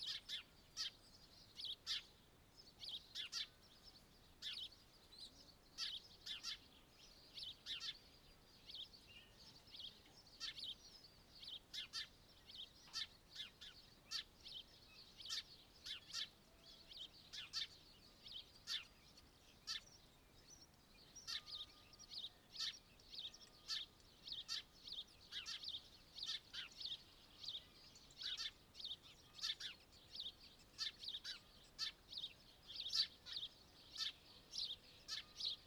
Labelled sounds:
Eurasian Tree Sparrow (Passer montanus)